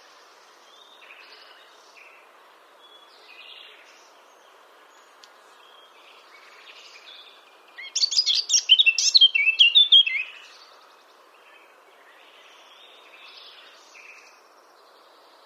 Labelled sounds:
Eurasian Blackcap (Sylvia atricapilla)
- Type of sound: song